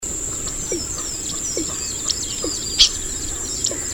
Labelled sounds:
Watercock (Gallicrex cinerea)
- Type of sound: song
- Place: kosmba, India
- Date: 2012-07-08